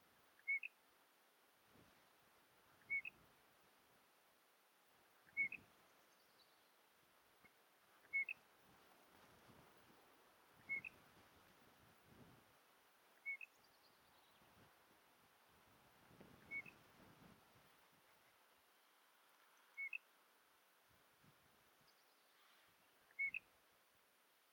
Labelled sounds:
Taita Fiscal (Lanius dorsalis)
- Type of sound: song
- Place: Galdessa Camp, Tsavo, Taita-Taveta County, Kenya
- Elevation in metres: 340
- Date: 2015-10-23 17:00